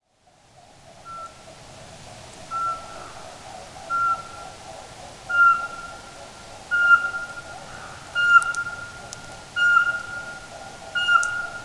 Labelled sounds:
Eurasian Pygmy Owl (Glaucidium passerinum)
- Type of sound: song
- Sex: male
- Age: adult
- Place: SPA Puszcza nad Gwdą, Gmina Jastrowie (near Nadarzyce), Złotów County, Greater Poland Voivodeship, Poland
- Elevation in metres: 120
- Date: 2023-02-05 16:45
- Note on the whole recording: pine forest with dense spruce, near marshes and peat bogs